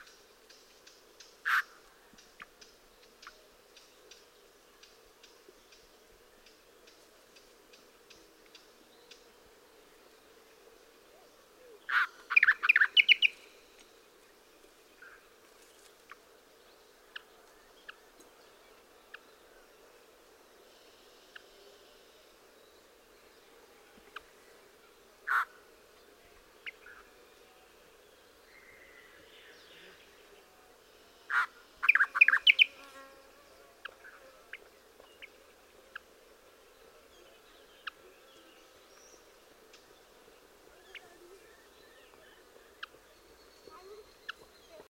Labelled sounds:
Cape Verde Warbler (Acrocephalus brevipennis)
- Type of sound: song